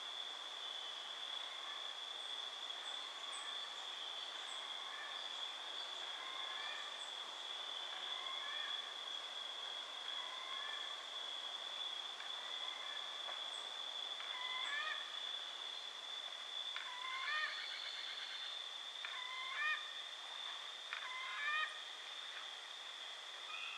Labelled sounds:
Black-billed Mountain Toucan (Andigena nigrirostris)
- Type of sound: call
- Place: AICA La Patasola, Vereda Boquía, Salento, Quindio, Colombia
- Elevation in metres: 2300
- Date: 2010-04-22 06:10